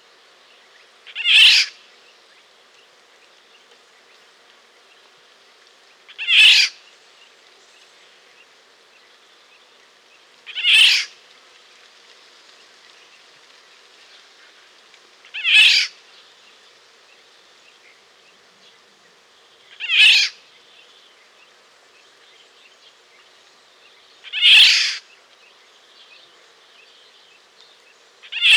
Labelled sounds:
Eurasian Golden Oriole (Oriolus oriolus)
- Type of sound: call